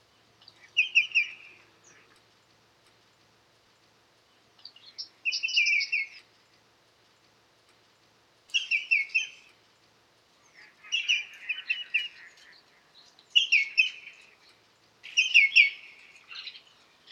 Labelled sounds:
Common Greenshank (Tringa nebularia)
- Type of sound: call
- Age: adult
- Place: Dongtan Nature Reserve, Chongming Island, Shanghai, China
- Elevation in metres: 0
- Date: 2023-11-27 8:09